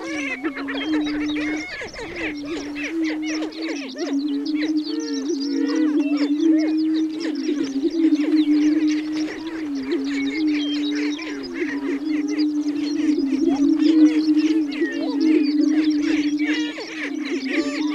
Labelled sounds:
Greater Prairie Chicken (Tympanuchus cupido)